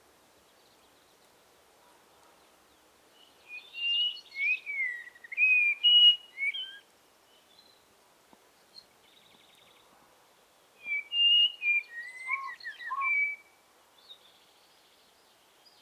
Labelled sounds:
White-throated Rock Thrush (Monticola gularis)
- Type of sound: song